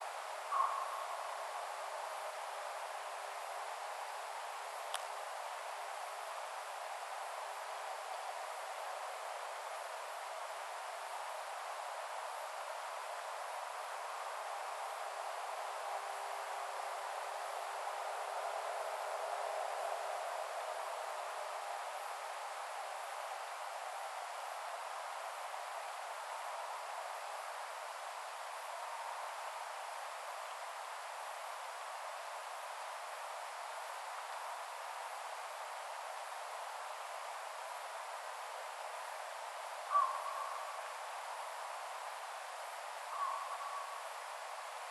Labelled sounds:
Eurasian Bittern (Botaurus stellaris)
- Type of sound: call
- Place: Siebentischwald, Augsburg, Bavarian Swabia, Bavaria, Germany
- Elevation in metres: 500
- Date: 2014-09-04 23:30
- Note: "call on migration" -- in mixed forest -- the call you hear at 0:00 - 0:38 -- sound was trapped